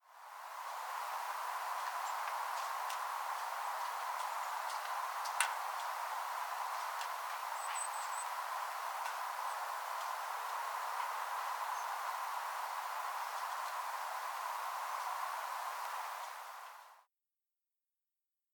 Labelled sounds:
Goldcrest (Regulus regulus)
- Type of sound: nocturnal flight call
- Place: Stockholm, Stockholm Municipality, Stockholms län, Sweden
- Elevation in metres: 40
- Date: 2020-09-23 02:00